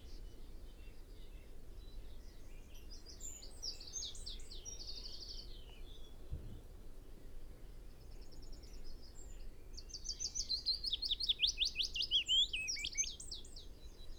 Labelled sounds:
Willow Warbler (Phylloscopus trochilus)
- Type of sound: song